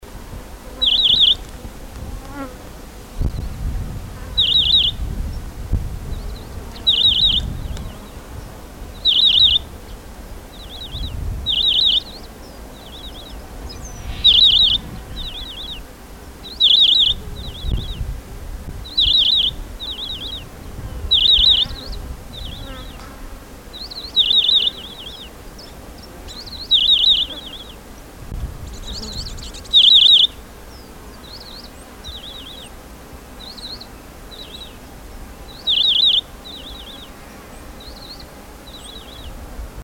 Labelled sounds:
Many-colored Chaco Finch (Saltatricula multicolor)
- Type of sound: song
- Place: La Rioja: 2.4 km SW Puerto Alegre, Argentina
- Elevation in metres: 410
- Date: 2019-10-31 17:00
- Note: singing from fence wire at edge of flat grassland, other individual countersinging